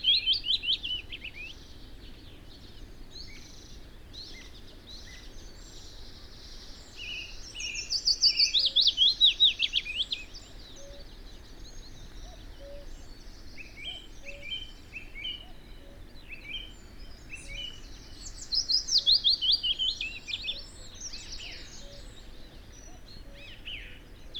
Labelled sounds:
Willow Warbler (Phylloscopus trochilus)
- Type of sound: song